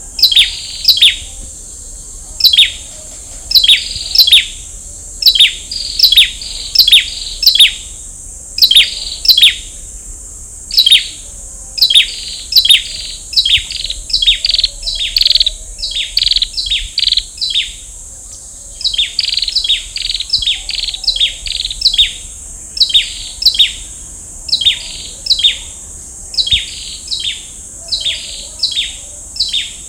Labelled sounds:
Ashy Tailorbird (Orthotomus ruficeps)
- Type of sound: song
- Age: adult
- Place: Pulau Ubin, Singapore
- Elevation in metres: 50
- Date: 2021-04-18 11:05